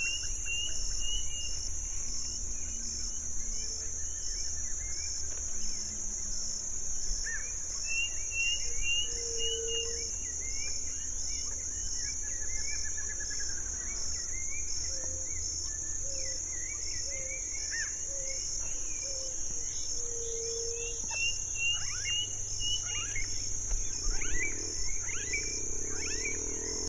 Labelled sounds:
Striped Cuckoo (Tapera naevia)
- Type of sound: song